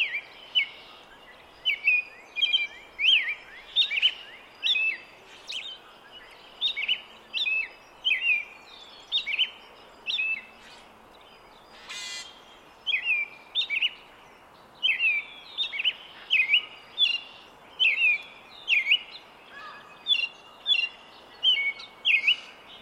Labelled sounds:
American Robin (Turdus migratorius)
- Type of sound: song